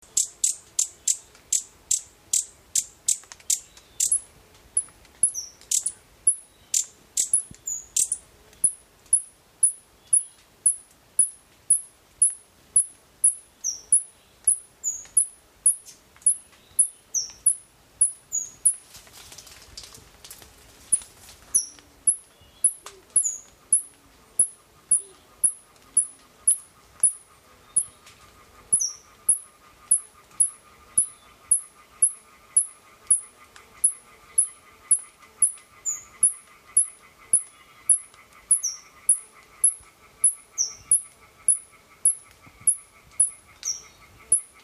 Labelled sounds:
Speckled Hummingbird (Adelomyia melanogenys)
- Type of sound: call
- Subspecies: melanogenys
- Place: Sector El Zarza, Cordillera del Cóndor (Zamora Chinchipe), Ecuador
- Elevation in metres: 1600
- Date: 2012-11-11 09:30
- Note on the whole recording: Dos aves que vocalizan de forma alternada, en la parte final de la grabación tambien se puede escuchar el batir de alas de una de las aves